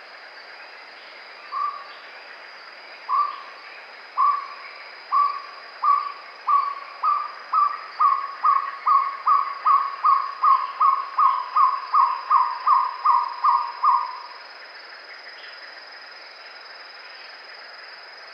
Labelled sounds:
Javan Owlet (Glaucidium castanopterum)
- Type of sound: song
- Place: Pura Luhur Batukaru, Bali, Indonesia
- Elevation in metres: 850
- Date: 2017-08-26 17:42